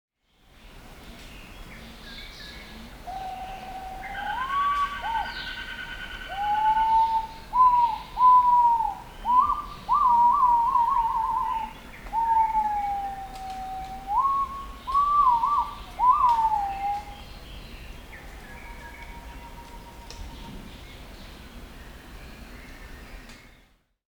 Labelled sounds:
Wedge-tailed Green Pigeon (Treron sphenurus)
- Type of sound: song
- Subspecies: robinsoni
- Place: Fraser's Hill, Pahang, Malaysia
- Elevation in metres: 1200
- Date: 2019-09-12 08:00